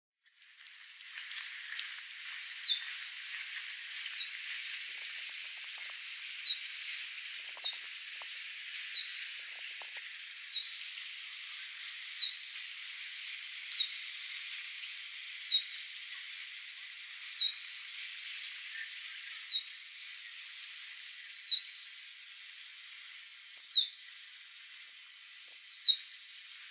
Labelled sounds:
Siberian Rubythroat (Calliope calliope)
- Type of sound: call
- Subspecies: calliope
- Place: Cape Nanhui, China
- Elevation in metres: 0
- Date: 2020-11-12 11:00